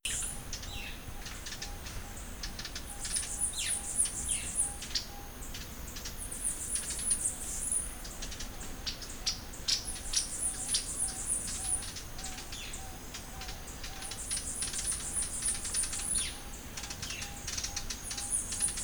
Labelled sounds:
Dusky-faced Tanager (Mitrospingus cassinii)
- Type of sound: call
- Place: Torti, San Francisco Nature Reserve, Panama
- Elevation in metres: 320
- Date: 2017-02-08 15:26
- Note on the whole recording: The tanagers were foraging along a creek at about 3 m high, from about 4 to 7 m from me. The more ringing calls (e.g., 1:00) were from the Dusky-faced Tanagers, whereas the lower, rougher calls (e.g., 1:22) were from Bay Wrens. Also included here are Bay Wren song (0:00), Pied Puffbird (0:24), Black-tailed Trogon (e.g., 0:54), Gartered Trogon (1:56), and Blue-black Grosbeak (e.g., 2:06)